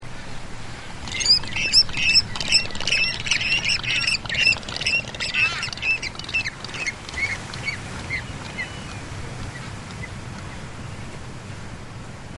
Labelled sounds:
Swallow-tailed Gull (Creagrus furcatus)
- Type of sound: call, song
- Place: Isla Española, Galapagos, Ecuador
- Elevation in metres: 10
- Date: 2011-04-09 08:26
- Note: A bit of croaking but mostly squealing from a few individuals